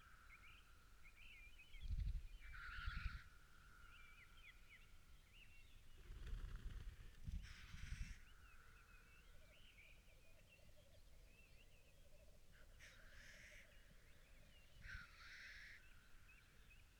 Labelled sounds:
Black Grouse (Lyrurus tetrix)